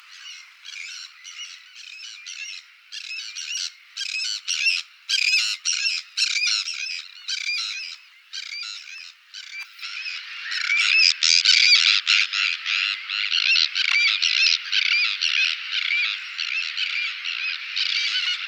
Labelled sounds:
Sandwich Tern (Thalasseus sandvicensis)
- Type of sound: flight call
- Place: Barbâtre, Vendée, Pays de la Loire, France
- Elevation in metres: 0
- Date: 2020-06-29 07:00